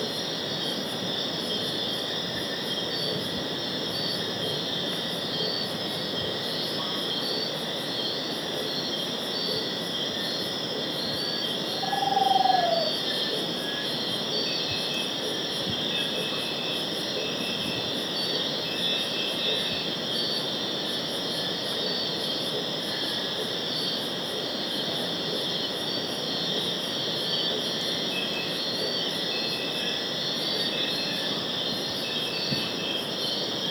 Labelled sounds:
Choco Screech Owl (Megascops centralis)
- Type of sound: song